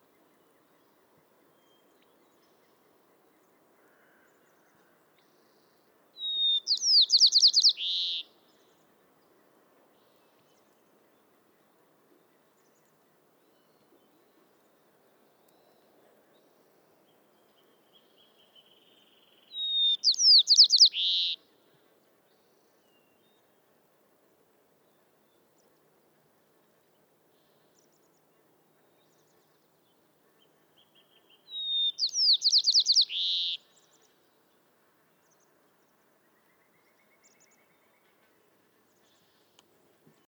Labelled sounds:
White-crowned Sparrow (Zonotrichia leucophrys)
- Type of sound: song